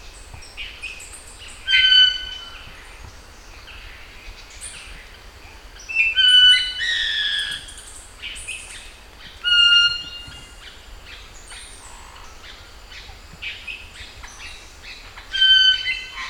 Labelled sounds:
Black-headed Parrot (Pionites melanocephalus)
- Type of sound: call
- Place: Caracaraí, Roraima, Brazil
- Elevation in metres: 100
- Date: 2016-01-20 09:00